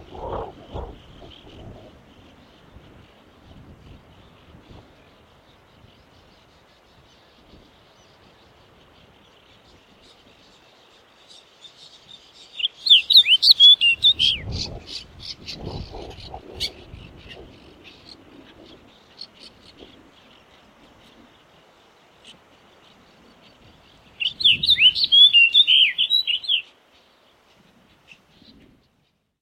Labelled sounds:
Snow Bunting (Plectrophenax nivalis)
- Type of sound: song